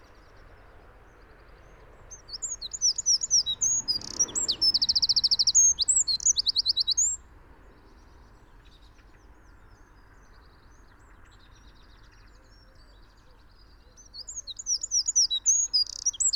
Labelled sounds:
Eurasian Wren (Troglodytes troglodytes)
- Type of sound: song